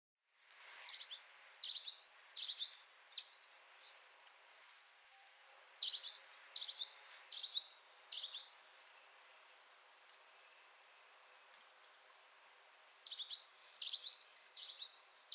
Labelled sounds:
European Crested Tit (Lophophanes cristatus)
- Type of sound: call
- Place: Løten, Hedmark, Norway
- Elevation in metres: 220
- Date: 2014-03-15 14:00